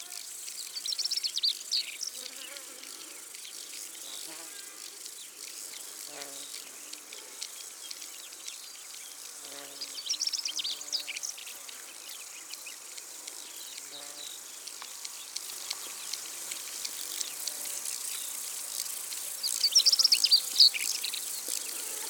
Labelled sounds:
Chestnut-eared Bunting (Emberiza fucata)
- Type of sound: song
- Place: Torma Lake, Buryatia, Russian Federation
- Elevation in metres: 550
- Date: 2019-06-24 10:30